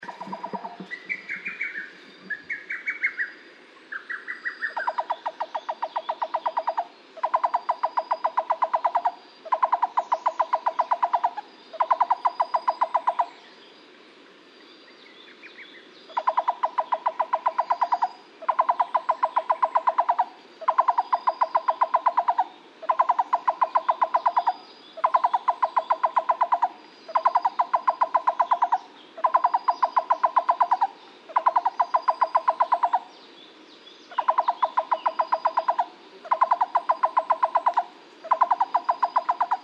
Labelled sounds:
Chinese Barbet (Psilopogon faber)
- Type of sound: song
- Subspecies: sini
- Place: Emei Feng, Fujian, China
- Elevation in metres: 1335
- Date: 2018-05-18 05:30
- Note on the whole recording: The songs of sini & faber differ quite markedly in that individual strophes contain slightly more notes (typically 13 or 14 [n = 6] in sini as opposed to typically 10 in faber); these notes are slightly lower pitched & delivered more slowly in sini & each strophe is significantly longer. The effect is that the song of faber is frenetic & hurried, that of sini slower & more relaxed